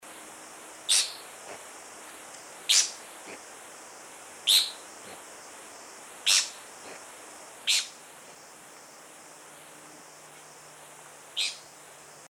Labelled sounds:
Pale-browed Treehunter (Cichlocolaptes leucophrus)
- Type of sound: call
- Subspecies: holti
- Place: Parati, Rio de Janeiro, Brazil
- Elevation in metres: 0
- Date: 1997-03-14 07:20
- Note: Praia de São Roque